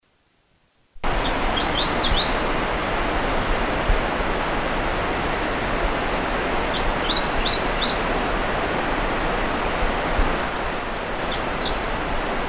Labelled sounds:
Green-crowned Warbler (Phylloscopus burkii)
- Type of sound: song
- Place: Lulang, Xizang, China
- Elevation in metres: 1900